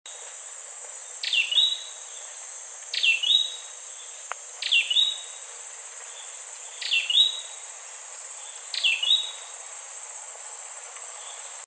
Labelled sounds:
Ashy Tailorbird (Orthotomus ruficeps)
- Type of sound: call
- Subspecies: concinnus
- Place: Siberut Utara, Kabupaten Kepulauan Mentawai, Sumatera Barat, Indonesia
- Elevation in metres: 30
- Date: 2018-06-30 17:00